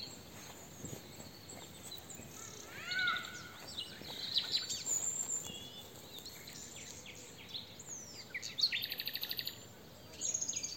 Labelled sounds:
Common Nightingale (Luscinia megarhynchos)
- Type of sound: song